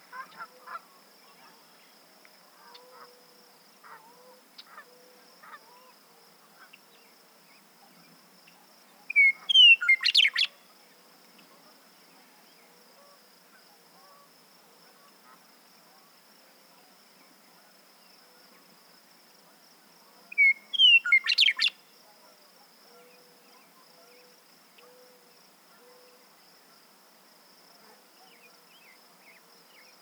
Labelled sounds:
Western Meadowlark (Sturnella neglecta)
- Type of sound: song